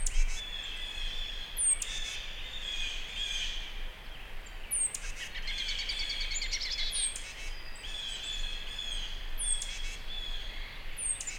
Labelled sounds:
Tufted Titmouse (Baeolophus bicolor)